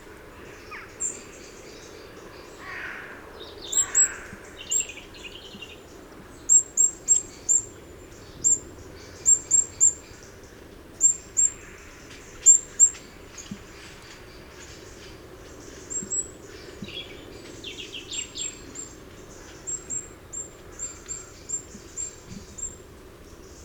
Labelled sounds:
Goldcrest (Regulus regulus)
- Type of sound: call